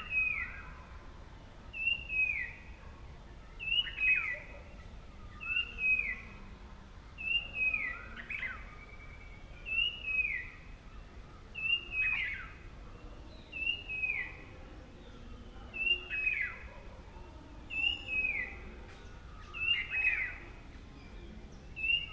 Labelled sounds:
Puff-throated Babbler (Pellorneum ruficeps)
- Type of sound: call